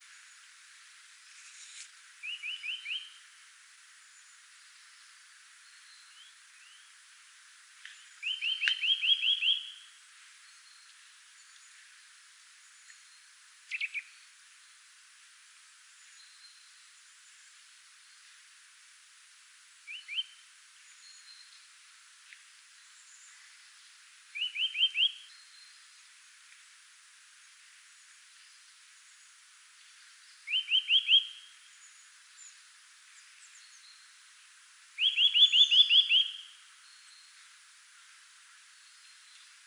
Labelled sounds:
Eurasian Nuthatch (Sitta europaea)
- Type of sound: song
- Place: Augsburg, Siebentischwald, (Kidsk), Germany
- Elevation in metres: 500
- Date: 2013-12-28 10:00
- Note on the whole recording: in mixed forest - same bird as XC161880